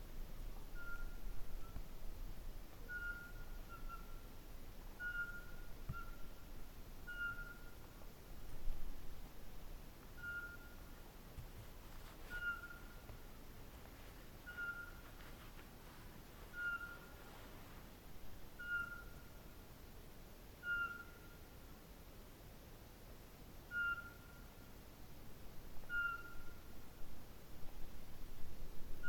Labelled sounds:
Eurasian Pygmy Owl (Glaucidium passerinum)
- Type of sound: call, song
- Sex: male
- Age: adult
- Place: Lower Saxony, Germany
- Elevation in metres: 90
- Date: 2021-02-20 07:30
- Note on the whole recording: Recording of round about one hour pygmn owl permanently calling. Recorder was finally put just 3 meters away from the singing bird without disturbing the bird. Best recordings at: 01:16 (warn call), bird very close from 02:30 and from 04:33 and from 08:30